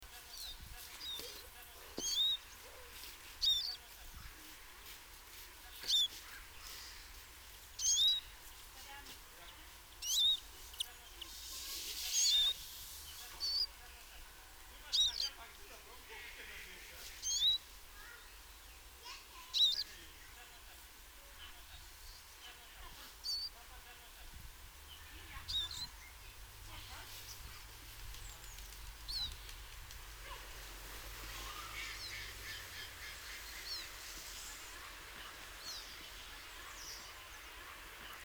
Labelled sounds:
Eurasian Siskin (Spinus spinus)
- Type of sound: call, flight call
- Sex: male
- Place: Warszawa (near Warsaw), Warszawa, Masovian Voivodeship, Poland
- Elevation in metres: 90
- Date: 2013-02-16 13:00
- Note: One bird lost the flock calling from the top of the tree, taking off on the end on the end